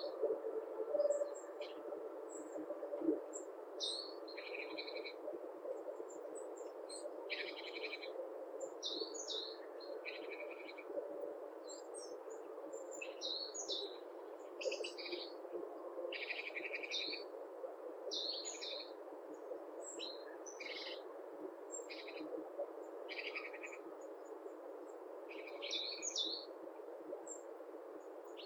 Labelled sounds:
Great Tit (Parus major)